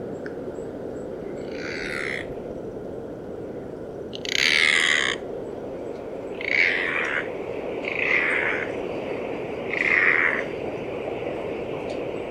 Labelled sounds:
Brown Noddy (Anous stolidus)
- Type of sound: flight call
- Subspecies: pileatus
- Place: Tuamotus Islands, The Tuamotu and Gambier Islands, France
- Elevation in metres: 0
- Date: 2021-01-22 22:00